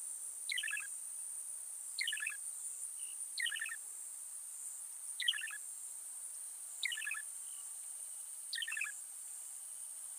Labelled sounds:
Loggerhead Shrike (Lanius ludovicianus)